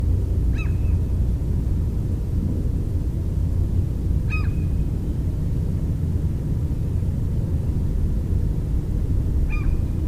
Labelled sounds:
Common Gull (Larus canus)
- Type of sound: call
- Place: 's-Gravenzande, Westland, Zuid-Holland, Netherlands
- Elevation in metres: 0
- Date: 2021-06-14 08:54